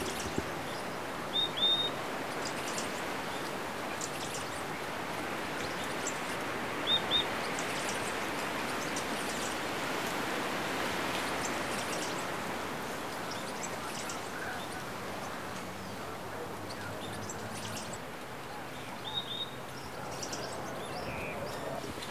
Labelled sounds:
Trinidad Euphonia (Euphonia trinitatis)
- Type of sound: song
- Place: Infantil Paseo Monseñor Iturriza Park (near Coro), Miranda, Falcón, Venezuela
- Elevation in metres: 10
- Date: 2024-01-23 10:00